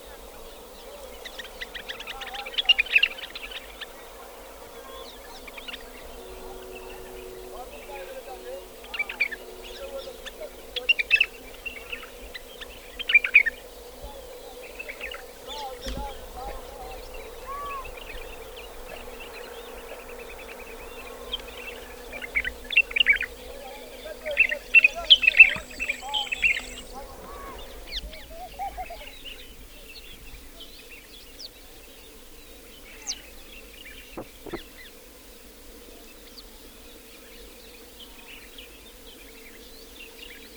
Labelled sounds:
White-eared Bulbul (Pycnonotus leucotis)